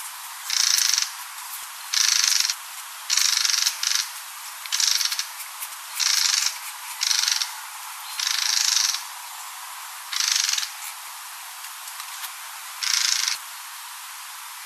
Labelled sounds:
Mistle Thrush (Turdus viscivorus)
- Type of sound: call
- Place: Serres-Castet, Pyrénées-Atlantiques, Aquitaine, France
- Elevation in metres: 240
- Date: 2014-01-08 12:00